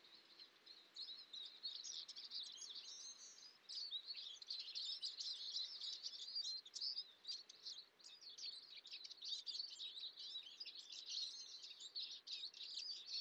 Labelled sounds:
Eurasian Siskin (Spinus spinus)
- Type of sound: song